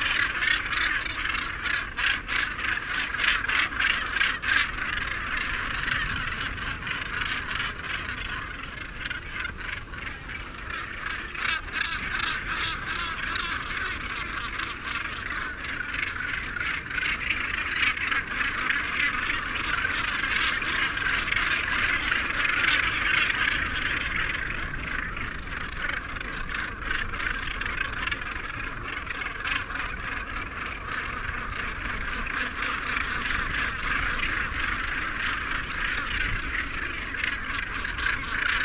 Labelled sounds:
Northern Gannet (Morus bassanus)